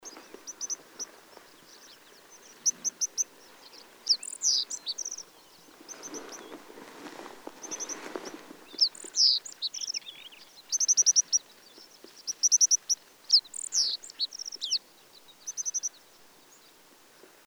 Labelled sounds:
Brown Accentor (Prunella fulvescens)
- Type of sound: call, song
- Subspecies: dahurica
- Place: Telmen Nuur, Mongolia
- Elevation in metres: 2170
- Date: 2013-05-28 08:21
- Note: migrating, ID uncertain